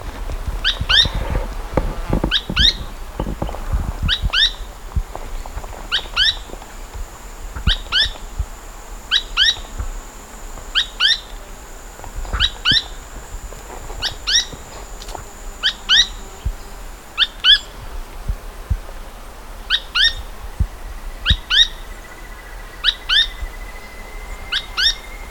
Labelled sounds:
Azara's Spinetail (Synallaxis azarae)
- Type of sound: song
- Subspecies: media
- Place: Bellavista, Tandayapa, Ecuador
- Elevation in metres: 2200
- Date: 1998-03-01